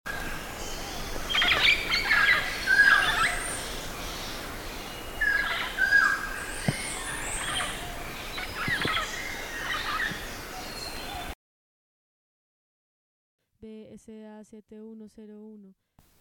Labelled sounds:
Crested Quetzal (Pharomachrus antisianus)
- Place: PNN Cueva de los Guácharos, Colombia
- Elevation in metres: 1810
- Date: 2000-01-11